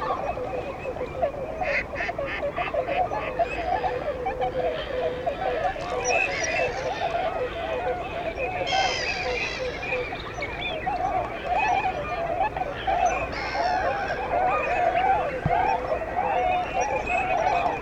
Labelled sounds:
Tundra Swan (Cygnus columbianus)